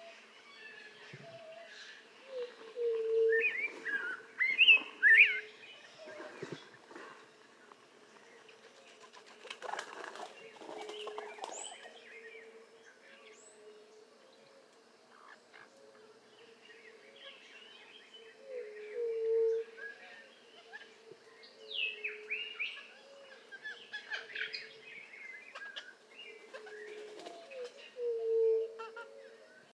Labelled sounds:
White-tipped Dove (Leptotila verreauxi)
- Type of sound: song